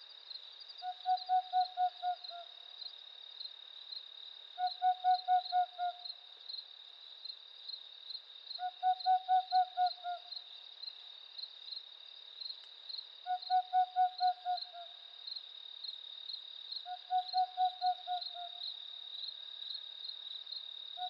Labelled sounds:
Whiskered Screech Owl (Megascops trichopsis)
- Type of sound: song